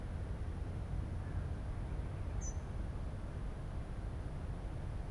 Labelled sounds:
Spotted Flycatcher (Muscicapa striata)
- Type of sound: nocturnal flight call
- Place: Bodegraven, Bodegraven-Reeuwijk, Zuid-Holland, Netherlands
- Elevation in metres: 0
- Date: 2020-05-07 23:30